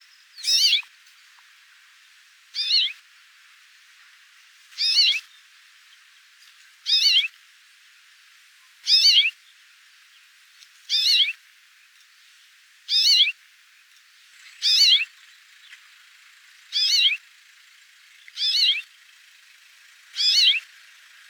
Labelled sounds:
Common Rosefinch (Carpodacus erythrinus)
- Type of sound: call
- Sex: male
- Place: Gmina Białowieża (near Białowieża), hajnowski, podlaskie, Poland
- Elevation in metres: 170
- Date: 2016-07-14 15:00